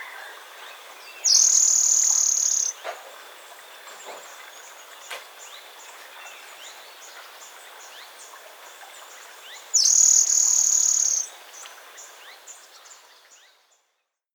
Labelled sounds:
White-sided Flowerpiercer (Diglossa albilatera)
- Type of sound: song
- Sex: male
- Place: Ibagué, Tolima, Colombia
- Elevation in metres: 2100
- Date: 2020-07-23 06:30